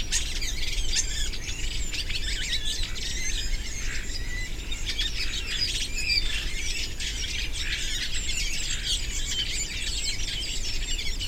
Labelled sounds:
Redwing (Turdus iliacus)
- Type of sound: call